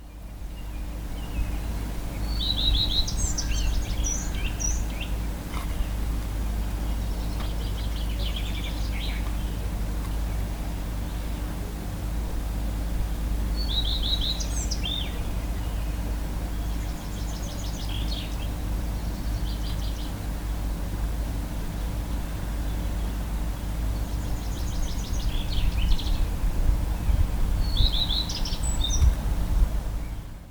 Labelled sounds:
Common Redstart (Phoenicurus phoenicurus)
- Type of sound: song
- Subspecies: phoenicurus
- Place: Combe d'en Haut, Lajoux, Jura, France
- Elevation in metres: 1000
- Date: 2013-04-26 09:30
- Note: First song phrase includes imitation of European Nuthatch